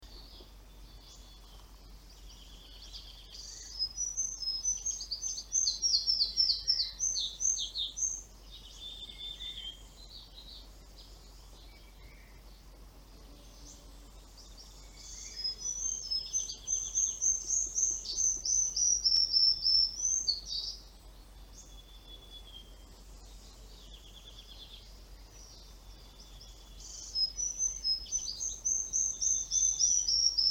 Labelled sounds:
White-gorgeted Flycatcher (Anthipes monileger)
- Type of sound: song
- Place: Loleygaon, West Bengal, India
- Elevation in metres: 1700
- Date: 2018-04-15 09:01